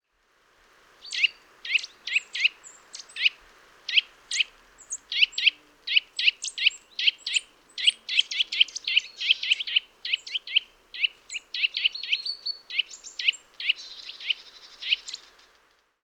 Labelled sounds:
Eurasian Nuthatch (Sitta europaea)
- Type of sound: call
- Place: Norra Långsbo, Delsbo, Hälsingland, Sweden
- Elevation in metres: 50
- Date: 2021-12-25 13:49
- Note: SNR: 46 dB(ISO/ITU) Recorded: General observations: Stand of aspens grow in an area with farmlands and mixed forests. Nuthatch calls from the top of an aspen. Temperature: -4°C/24.8°F. Patches of snow. Westerly gentle breeze. Sound classification and rendering: Cramp, S. and Perrins, C. M. (ed.) (1993) The Birds of the Western Palearctic, Volume 7: Flycatchers to Shrikes. Oxford University Press, Oxford. Other distinguishable species: